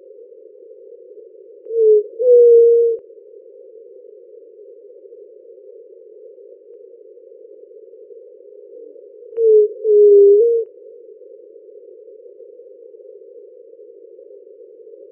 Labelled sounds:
White-tipped Dove (Leptotila verreauxi)
- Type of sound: song